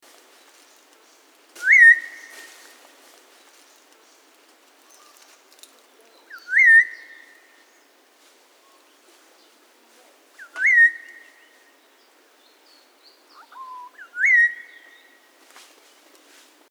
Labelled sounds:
Wetar Oriole (Oriolus finschi)
- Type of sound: song
- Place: Wetar, near Naumatong Village, Maluku, Indonesia
- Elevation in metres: 15
- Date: 2013-10-21 11:17
- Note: The song is quite different to the nominate from Timor, and this plus plumage differences suggest that the two taxa should be treated as different species